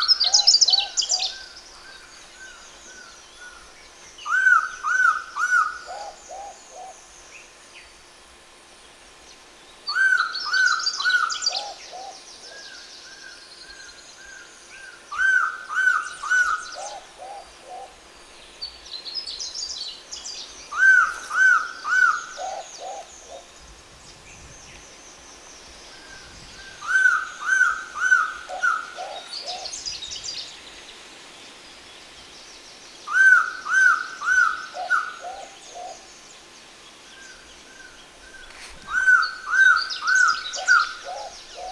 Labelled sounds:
Running Coua (Coua cursor)
- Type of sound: song